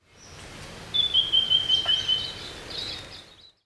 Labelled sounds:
White-throated Treecreeper (Cormobates leucophaea)
- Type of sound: song
- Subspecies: leucophaea
- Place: Coorongooba campground, Wollemi NP, New South Wales, Australia
- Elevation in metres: 280
- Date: 2013-11-21 12:30